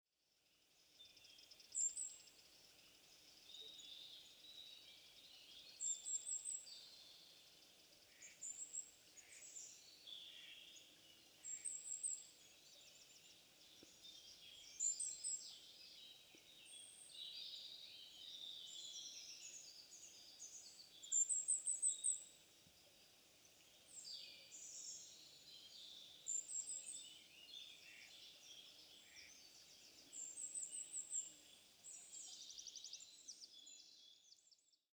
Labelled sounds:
Common Firecrest (Regulus ignicapilla)
- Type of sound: call
- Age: adult
- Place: Priorat (near Ulldemolins), Tarragona, Catalonia, Spain
- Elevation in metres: 550
- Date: 2024-03-16 09:24